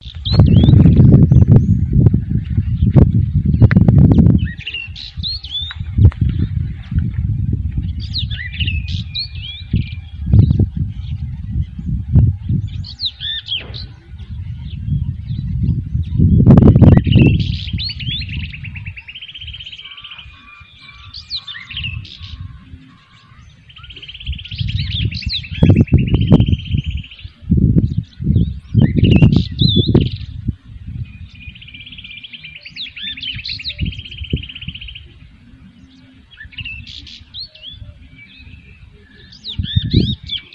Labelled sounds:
Little Rock Thrush (Monticola rufocinereus)
- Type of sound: song
- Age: adult
- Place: Oldonyosambu, Arusha, Tanzania
- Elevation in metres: 1800
- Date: 2022-10-20 8:23
- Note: bird vocallising naturally after playback